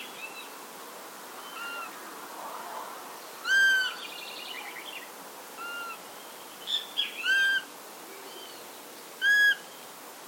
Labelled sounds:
Swainson's Flycatcher (Myiarchus swainsoni)
- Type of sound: call
- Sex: female, male
- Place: Campo Mourão, estado do Paraná., Brazil
- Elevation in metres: 500
- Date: 2019-09-28 13:30